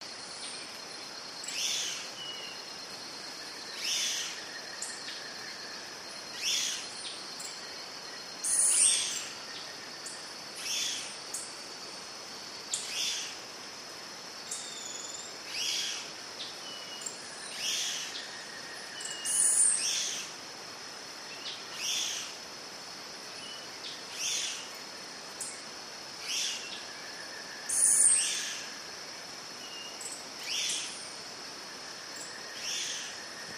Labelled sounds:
Large-tailed Antshrike (Mackenziaena leachii)
- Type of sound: call
- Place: Cotiporã, Rio Grande do Sul, Brazil
- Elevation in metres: 600
- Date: 2013-02-24 09:00